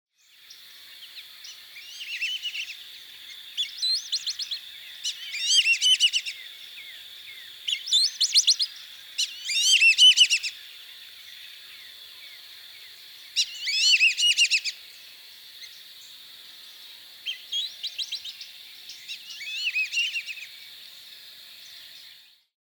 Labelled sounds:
Black-bellied Whistling Duck (Dendrocygna autumnalis)
- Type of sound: flight call
- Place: Orlando Wetlands, Christmas, Orange County, Florida, United States
- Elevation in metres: 0
- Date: 2014-03-16 08:21
- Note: seven flying high over marsh